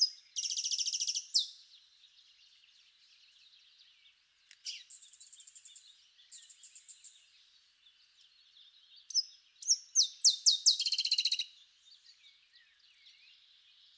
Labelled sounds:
White-throated Towhee (Melozone albicollis)
- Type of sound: dawn song